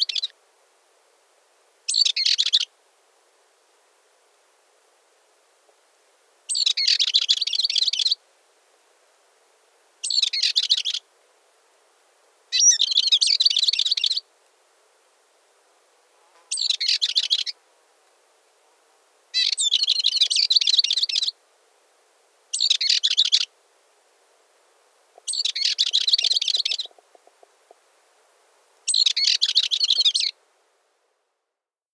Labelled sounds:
Balearic Warbler (Curruca balearica)
- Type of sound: song